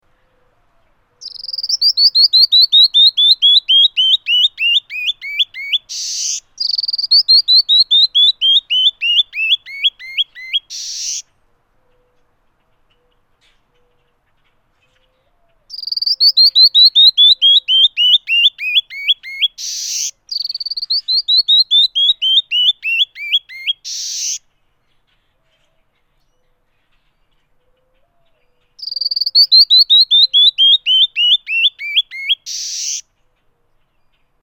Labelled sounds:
Canyon Wren (Catherpes mexicanus)
- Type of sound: song
- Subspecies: conspersus
- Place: United States Two Buttes SWA, Baca County, Colorado, United States
- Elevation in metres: 1270
- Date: 2011-04-30 10:00